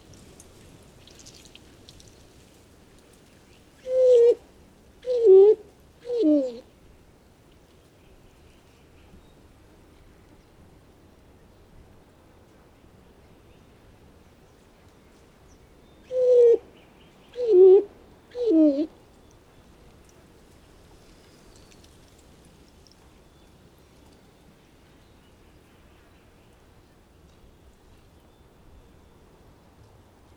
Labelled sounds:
Lesser Roadrunner (Geococcyx velox)
- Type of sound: song